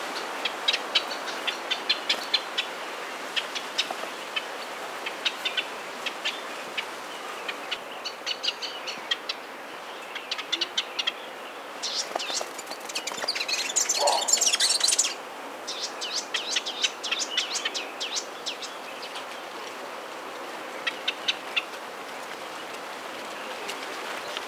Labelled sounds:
Tacazze Sunbird (Nectarinia tacazze)
- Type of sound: call, song
- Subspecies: jacksoni
- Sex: female, male
- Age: adult
- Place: Gakawa (near Gitinga Village), Kieni East, Wilaya ya Nyeri, Kenya
- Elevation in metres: 1900
- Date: 2022-08-25 10:30